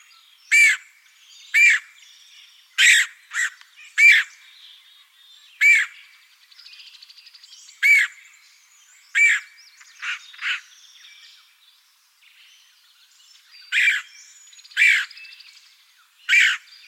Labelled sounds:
Red-headed Woodpecker (Melanerpes erythrocephalus)
- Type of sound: call